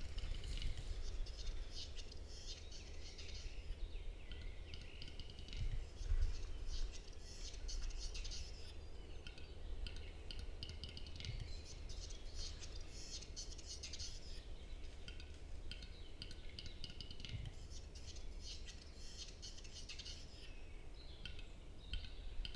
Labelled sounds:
Western Capercaillie (Tetrao urogallus)
- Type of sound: song